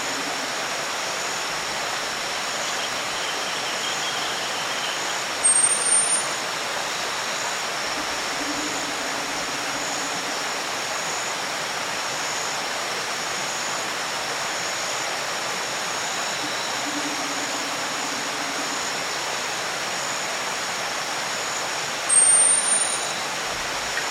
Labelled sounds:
Timor Stubtail (Urosphena subulata)
- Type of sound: song